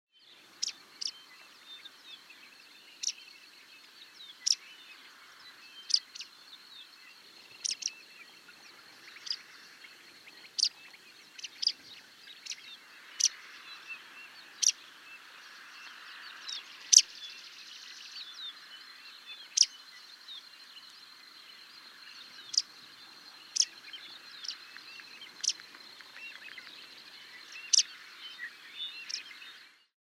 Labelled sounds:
African Pipit (Anthus cinnamomeus)